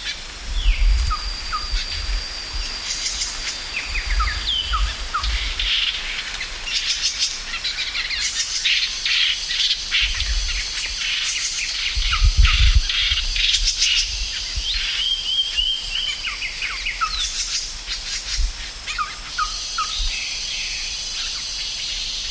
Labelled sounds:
Grey-cheeked Tit-Babbler (Mixornis flavicollis)